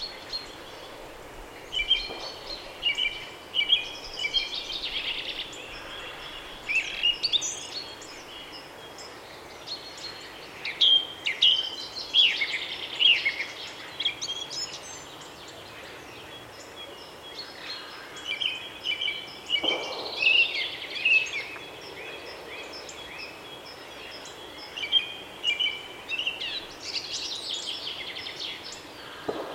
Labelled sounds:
Song Thrush (Turdus philomelos)
- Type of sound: song